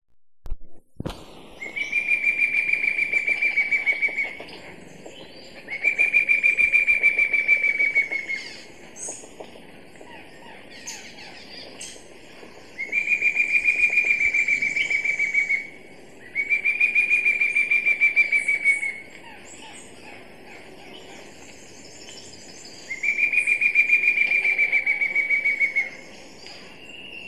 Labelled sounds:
Western Fire-eye (Pyriglena maura)
- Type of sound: song
- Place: Distrito Metropolitano de Quito, Pichincha, Ecuador
- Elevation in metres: 1800
- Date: 2013-01-20 10:00